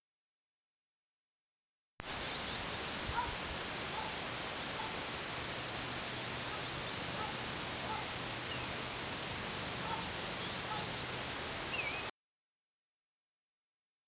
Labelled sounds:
Green Sandpiper (Tringa ochropus)
- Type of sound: call, song
- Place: Cabanas de Tavira (near Cabanas), Tavira, Faro, Portugal
- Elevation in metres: 0
- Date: 2018-09-12 20:11